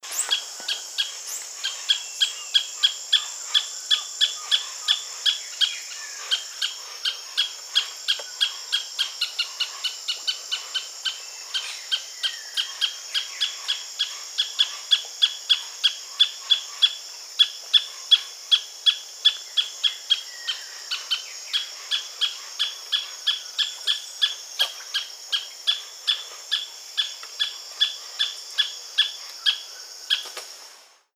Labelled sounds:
Grey-capped Flycatcher (Myiozetetes granadensis)
- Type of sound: call
- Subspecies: obscurior
- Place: Sani Lodge, Sucumbíos, Ecuador
- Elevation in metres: 240
- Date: 2019-05-27 06:30